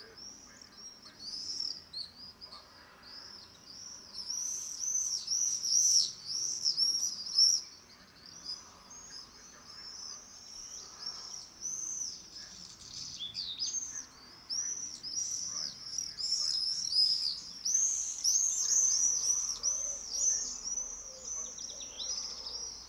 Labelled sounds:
Common Swift (Apus apus)
- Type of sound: flight call